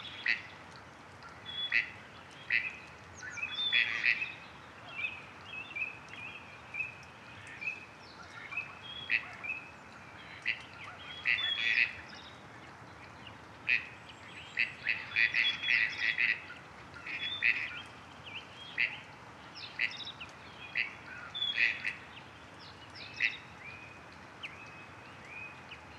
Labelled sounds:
Gadwall (Mareca strepera)
- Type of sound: call